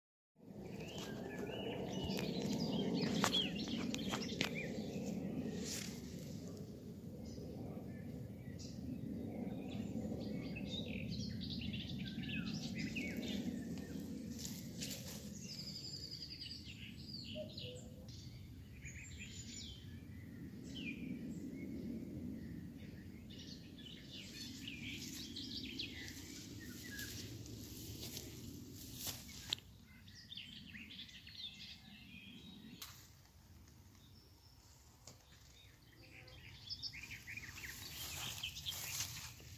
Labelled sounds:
Garden Warbler (Sylvia borin)
- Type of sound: song
- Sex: male
- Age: adult
- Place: Płaza Dolna II. (near Płaza), Powiat chrzanowski, Małopolskie, Poland
- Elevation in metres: 360
- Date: 2021-05-23 11:59